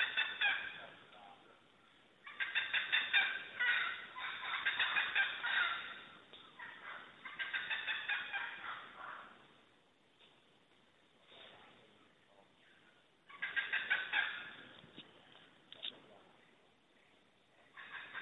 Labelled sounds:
Red-throated Caracara (Ibycter americanus)
- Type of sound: song